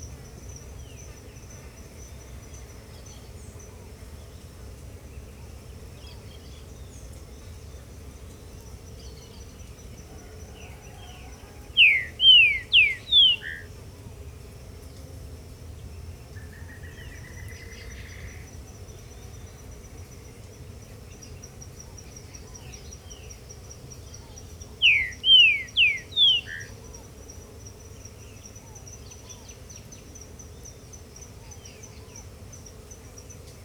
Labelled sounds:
Green-winged Saltator (Saltator similis)
- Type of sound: song